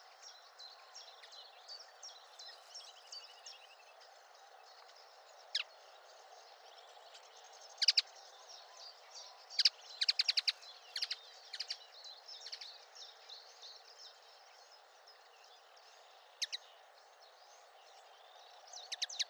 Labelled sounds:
Common Linnet (Linaria cannabina)